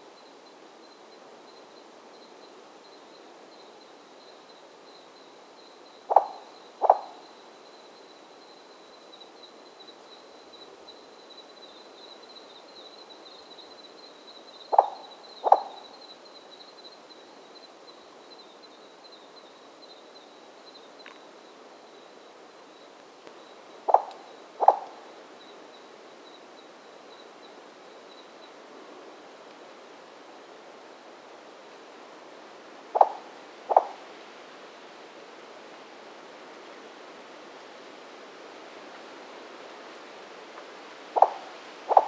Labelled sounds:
Cinnabar Boobook (Ninox ios)
- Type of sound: song